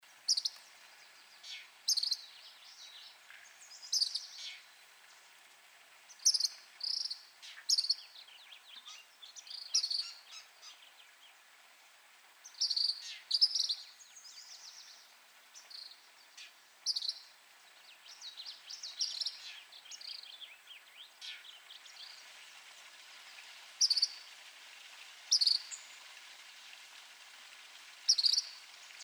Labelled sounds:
Tropical Kingbird (Tyrannus melancholicus)
- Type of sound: call
- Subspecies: satrapa
- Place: United States San Bernardino National Wildlife Refuge, Cochise County, Arizona, United States
- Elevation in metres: 1100
- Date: 2011-08-30 06:47